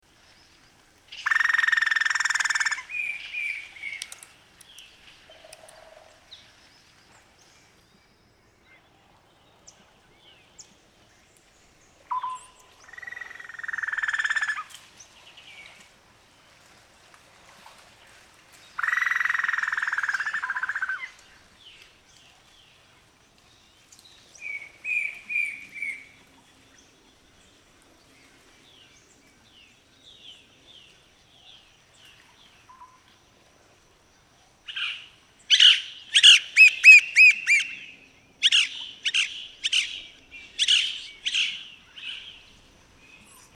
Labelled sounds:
Cream-colored Woodpecker (Celeus flavus)
- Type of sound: call
- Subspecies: flavus
- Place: Jatun Sacha Biological Station, Napo, Ecuador
- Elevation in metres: 420
- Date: 2012-12-14 07:00
- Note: calls in response to playback from a female bird in the canopy of old second-growth forest (recorded from a canopy tower). Calls from a male bird audible in the background